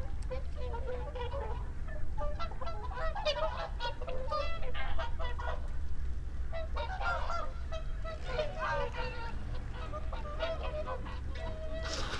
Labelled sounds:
Whooper Swan (Cygnus cygnus)